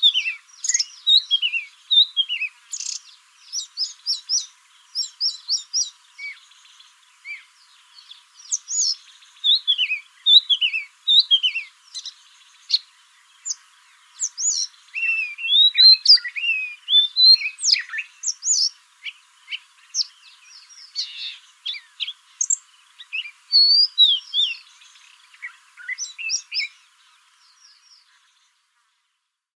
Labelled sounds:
Kalahari Scrub Robin (Cercotrichas paena)
- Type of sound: subsong